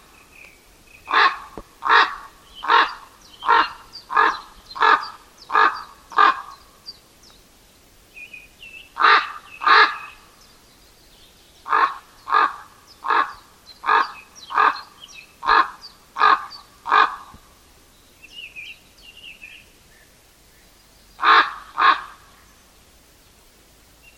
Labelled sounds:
Northern Raven (Corvus corax)
- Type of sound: call